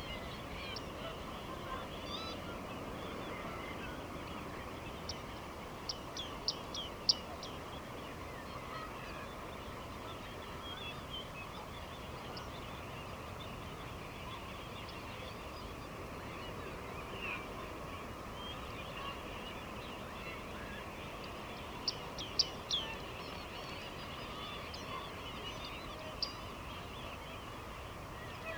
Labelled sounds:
Bearded Reedling (Panurus biarmicus)
- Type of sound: call
- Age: adult
- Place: Tacumshin Lake (East End), County Wexford, Ireland
- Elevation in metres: 0
- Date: 2023-01-28 16:30
- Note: Several single calls probably male